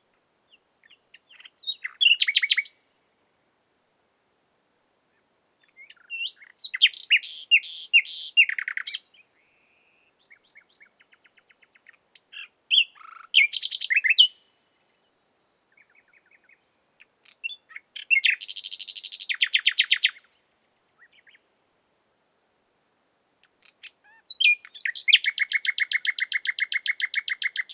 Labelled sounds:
Common Nightingale (Luscinia megarhynchos)
- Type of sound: song